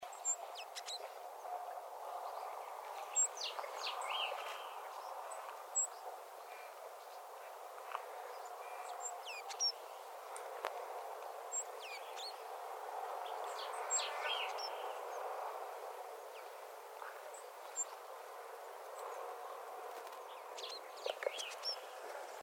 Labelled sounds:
Cochabamba Mountain Finch (Poospiza garleppi)
- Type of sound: whisper song?
- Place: Middle Cerro Tunari, Cochabamba dept., Bolivia
- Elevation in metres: 3360
- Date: 2010-09-18 09:30
- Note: Vocalizations of pair in response to playback of P. baeri. Sounds like whisper song